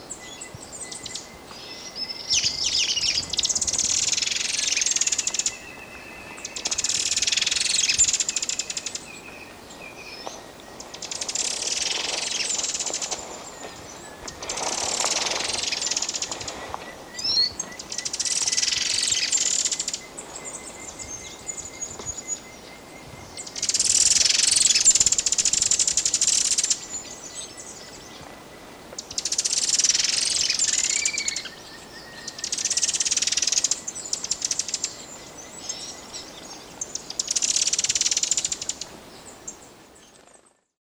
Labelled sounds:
Superciliaried Hemispingus (Thlypopsis superciliaris)